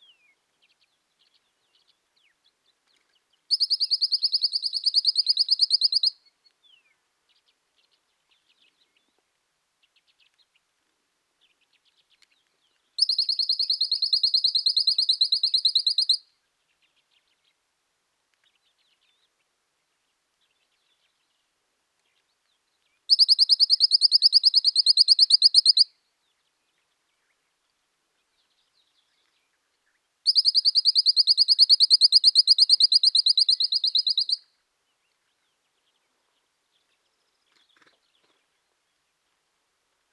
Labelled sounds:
Pleske's Ground Jay (Podoces pleskei)